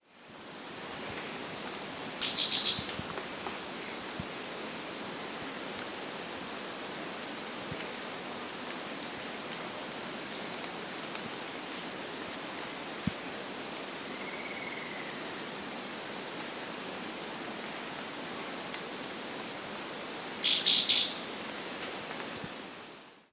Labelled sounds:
Golden-sided Euphonia (Euphonia cayennensis)
- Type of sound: song
- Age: adult
- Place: Cabo Frio camp -- Biological Dynamics of Forest Fragments Project, Brazil
- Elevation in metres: 130
- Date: 2018-07-14 9:04